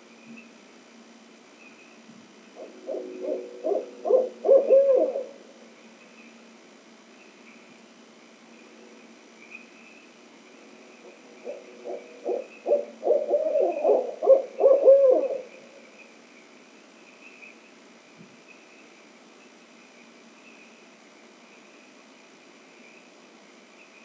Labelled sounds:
Barred Owl (Strix varia)
- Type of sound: duet